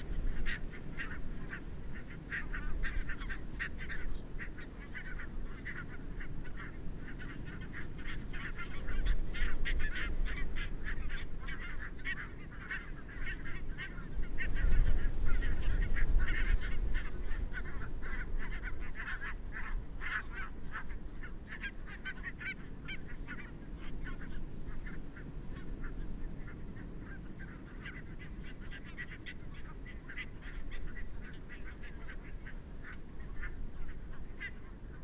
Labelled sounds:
Barnacle Goose (Branta leucopsis)